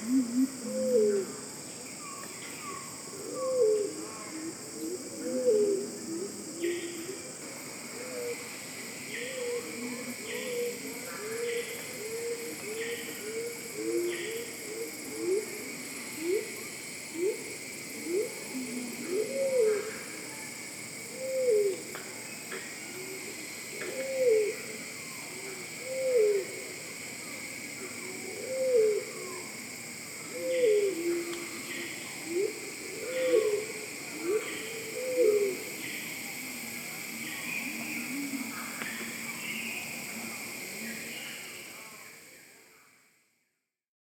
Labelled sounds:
Orange-bellied Fruit Dove (Ptilinopus iozonus)
- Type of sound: call, song
- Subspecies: humeralis
- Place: near Malagufuk, Klasow Valley, Sorong, Papua Barat, Indonesia
- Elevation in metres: 100
- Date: 2019-08-19 08:00